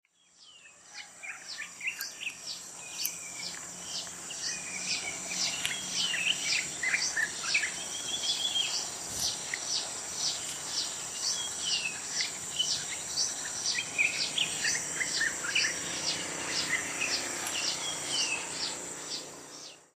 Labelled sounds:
Brown-throated Sunbird (Anthreptes malacensis)
- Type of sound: song
- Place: Nopparat Thara NP, Krabi, Thailand
- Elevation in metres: 50
- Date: 2008-12-24 07:20